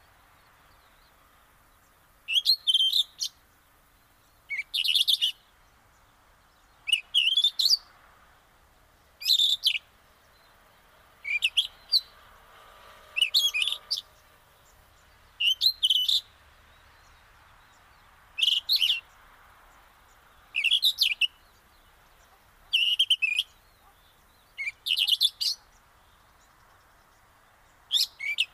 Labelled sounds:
Rufous-tailed Scrub Robin (Cercotrichas galactotes)
- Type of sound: song